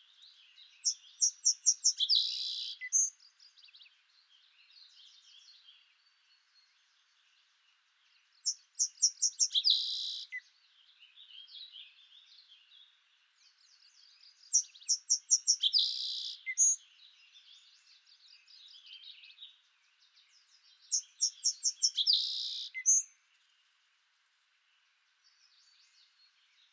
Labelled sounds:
Song Sparrow (Melospiza melodia)
- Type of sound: song